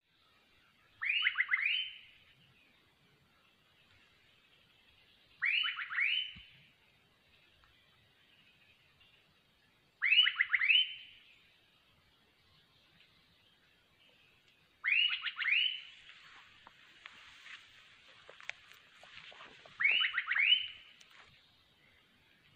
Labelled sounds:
Fülleborn's Boubou (Laniarius fuelleborni)
- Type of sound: song
- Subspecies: usambaricus
- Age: adult
- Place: Magamba, west usambara, Tanzania
- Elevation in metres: 1700
- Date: 2022-09-22 7:22
- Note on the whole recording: in low bushes near the road